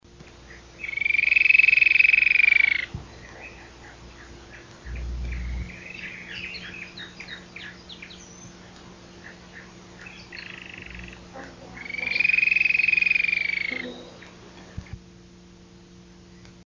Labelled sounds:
Caatinga Antwren (Herpsilochmus sellowi)
- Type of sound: song
- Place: Serra do Arapuá, Pernambuco State, Brazil
- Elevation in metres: 500
- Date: 2004-07-11